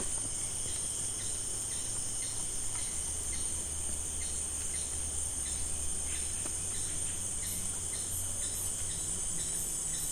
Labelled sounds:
White-bellied Tody-Tyrant (Hemitriccus griseipectus)
- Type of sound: call
- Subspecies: griseipectus
- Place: AM-354, Km 18, Amazonas, Brazil
- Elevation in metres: 40
- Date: 2017-09-08 14:50